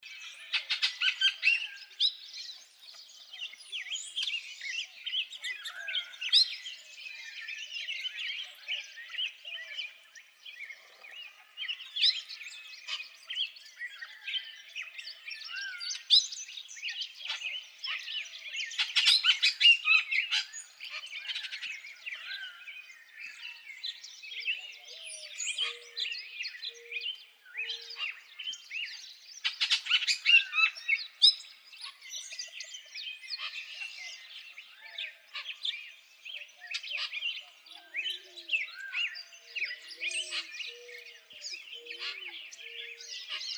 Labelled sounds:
Bullock's Oriole (Icterus bullockii)
- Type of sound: song
- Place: Portal, Arizona, United States
- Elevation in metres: 1400
- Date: 2009-05-03 09:27
- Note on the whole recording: typical "day songs"; some good songs, but general bedlam from bird chorus